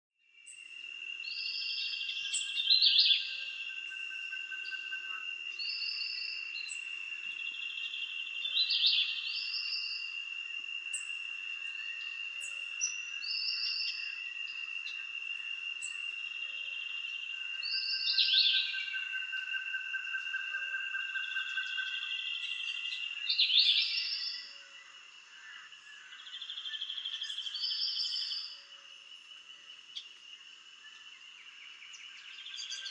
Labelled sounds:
Buff-cheeked Greenlet (Pachysylvia muscicapina)
- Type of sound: song
- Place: Mozeskreek area, W Suriname, Suriname
- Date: 2014-03-11 08:00